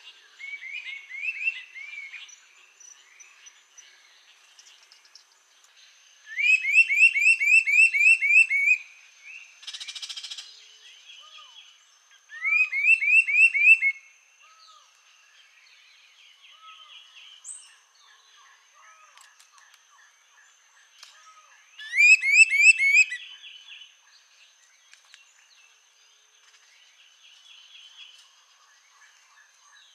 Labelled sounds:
Bright-rumped Attila (Attila spadiceus)
- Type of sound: call